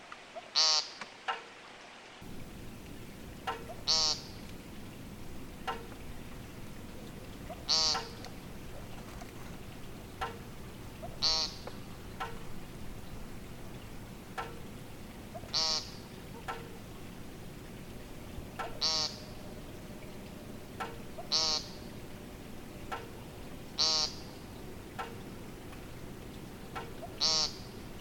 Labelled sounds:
American Woodcock (Scolopax minor)
- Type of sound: call
- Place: Smmons Rd - Marion County Texas, United States
- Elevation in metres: 100
- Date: 2012-01-29 20:19
- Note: Clanking sound is an oil well pump - oil wells are all over east TX